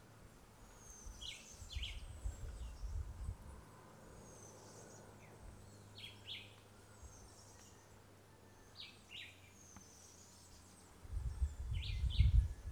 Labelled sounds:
Black-whiskered Vireo (Vireo altiloquus)
- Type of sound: song
- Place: The Bottom, Saba, Netherlands
- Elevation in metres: 190
- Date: 2013-02-27 11:48
- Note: Same as XC215245 - Bird relocated farther away. I approached closer to treeline and continued